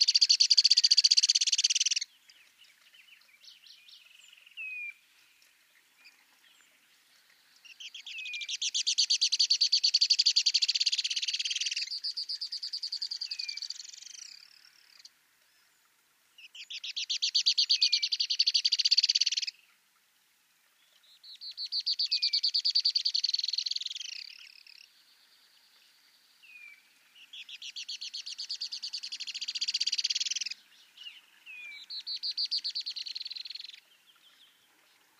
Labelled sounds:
Many-striped Canastero (Asthenes flammulata)
- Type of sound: song